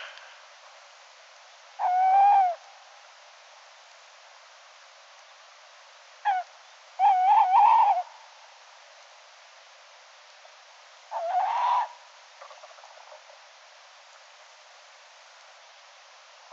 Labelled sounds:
Tawny Owl (Strix aluco)
- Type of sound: call